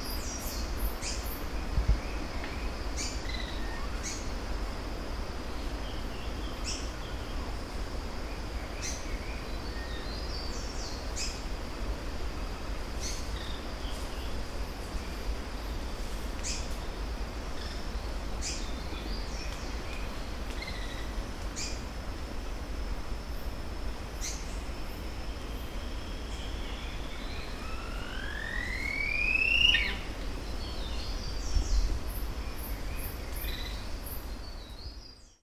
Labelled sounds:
Russet-winged Spadebill (Platyrinchus leucoryphus)
- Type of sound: call, song
- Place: Fazenda Bacury, Anhembi, São Paulo, Brazil
- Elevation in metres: 550
- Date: 2013-11-13 08:30
- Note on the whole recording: Recorded in the dry forest of Fazenda Bacury. Wind noise made recording difficult